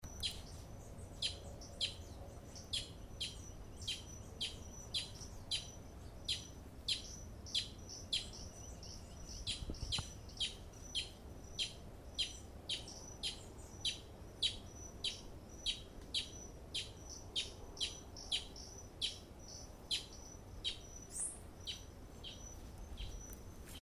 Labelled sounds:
Brazilian Tanager (Ramphocelus bresilia)
- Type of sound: call
- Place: Brazil Parque Estadual Paulo Cézar Vinha- ES, Brazil
- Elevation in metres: 0
- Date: 2008-03-23 08:30